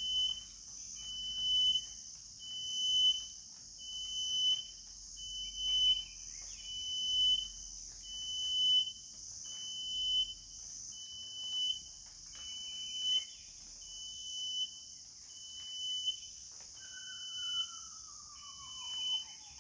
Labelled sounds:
Yellow-breasted Tailorbird (Orthotomus samarensis)
- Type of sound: song